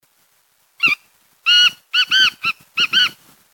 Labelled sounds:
Black Francolin (Francolinus francolinus)
- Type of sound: song
- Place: Salyan, Azerbaijan
- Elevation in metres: -20
- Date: 2017-02-23 11:00